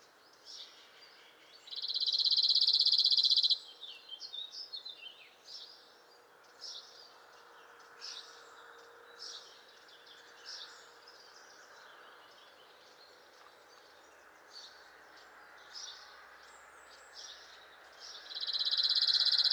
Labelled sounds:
Cirl Bunting (Emberiza cirlus)